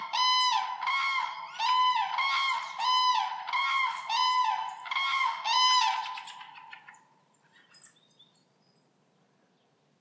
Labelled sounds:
Common Crane (Grus grus)
- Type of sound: call
- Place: Landkreis Dahme-Spreewald (near Heidesee), Brandenburg, Germany
- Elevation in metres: 30
- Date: 2022-01-08 09:14